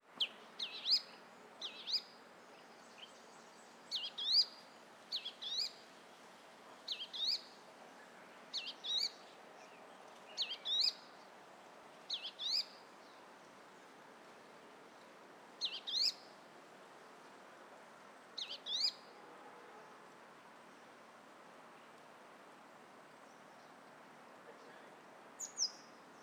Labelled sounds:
Bronzy Sunbird (Nectarinia kilimensis)
- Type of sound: call
- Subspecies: kilimensis
- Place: Kigali, Gasabo, Kigali City, Rwanda
- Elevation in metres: 1500
- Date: 2023-07-23 12:00